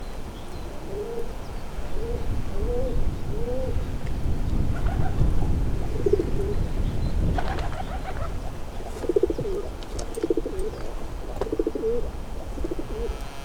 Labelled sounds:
Rock Dove (Columba livia)
- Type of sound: call, song
- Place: Broadland, Norfolk, England, United Kingdom
- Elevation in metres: 0
- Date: 2017-04-17 07:30